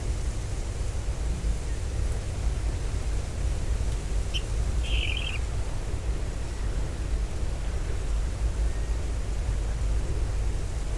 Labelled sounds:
Water Rail (Rallus aquaticus)
- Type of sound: nocturnal flight call
- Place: Ireland (near Cahore Point), Wexford, County Wexford, Ireland
- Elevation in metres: 10
- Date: 2021-05-24 1:00